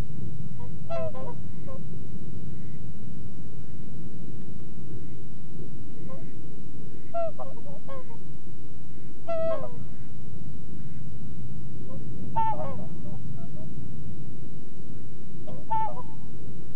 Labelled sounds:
Whooper Swan (Cygnus cygnus)
- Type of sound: nocturnal flight call